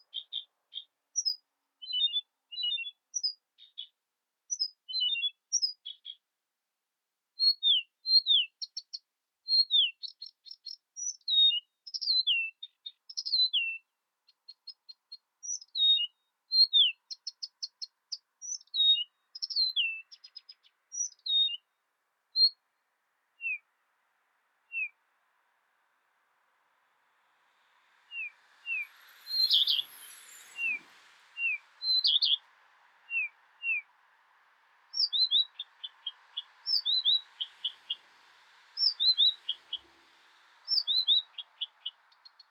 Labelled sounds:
Blyth's Reed Warbler (Acrocephalus dumetorum)
- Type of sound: song